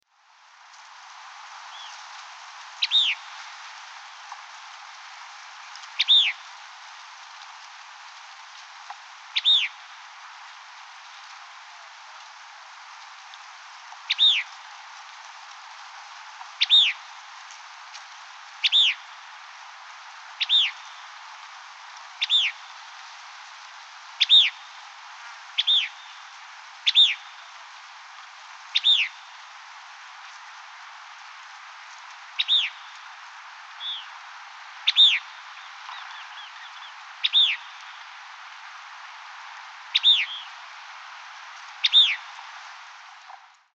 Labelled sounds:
Cassin's Kingbird (Tyrannus vociferans)
- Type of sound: song
- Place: Tepeojuma, Mexico
- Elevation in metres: 1500
- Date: 2016-02-28 16:30